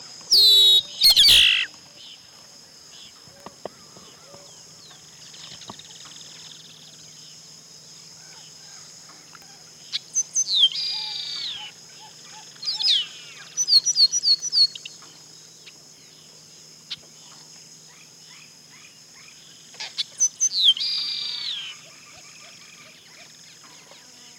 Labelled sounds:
Yellow-hooded Blackbird (Chrysomus icterocephalus)
- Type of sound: song
- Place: Villa Lola area, Bolivar, Venezuela
- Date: 2002-07-24 07:00
- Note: ID certainty 100%. (Archiv. tape 152 side A track 7 seq. A)